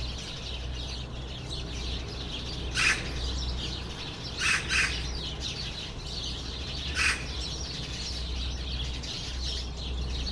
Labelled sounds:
Eurasian Magpie (Pica pica)
- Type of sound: call